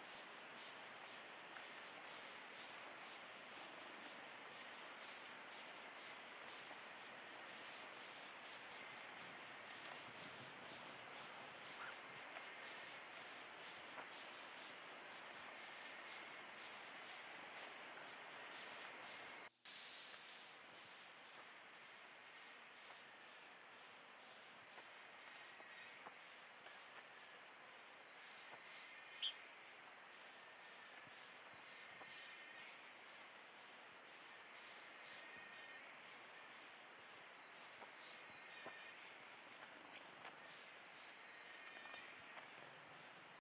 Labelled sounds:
Uniform Finch (Haplospiza unicolor)